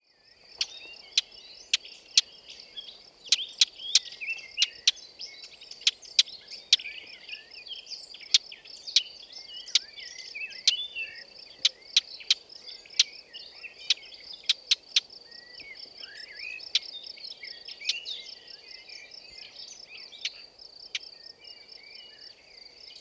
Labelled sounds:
Subalpine Warbler (Sylvia cantillans)
- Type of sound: call
- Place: Causses du Quercy Natural Regional Park (near Caniac-du-Causse), Lot, Occitanie, France
- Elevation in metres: 400
- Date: 2021-04-17 18:20
- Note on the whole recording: High-pass filtered (500Hz, 6dB). fr2-le + pro mini parabolic